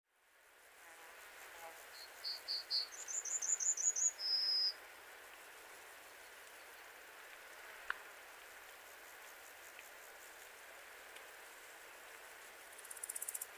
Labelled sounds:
Yellowhammer (Emberiza citrinella)
- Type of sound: song
- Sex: male
- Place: Gmina Strzegowo (near Zabiele, Mława County), Mława County, Masovian Voivodeship, Poland
- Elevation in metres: 110
- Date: 2014-07-16 10:30